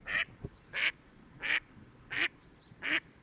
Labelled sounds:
Mallard (Anas platyrhynchos)
- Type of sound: flight call
- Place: Sanov, Eastern Bohemia, Czech Republic
- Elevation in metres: 800
- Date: 2010-04-02
- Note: Pair is flying away from a small pond